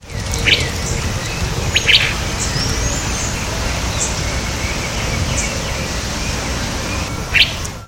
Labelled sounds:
Olivaceous Elaenia (Elaenia mesoleuca)
- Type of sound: song
- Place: Ibirapuera Park, São Paulo city, São Paulo State, Brazil
- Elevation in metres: 750
- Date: 2013-10-24 09:00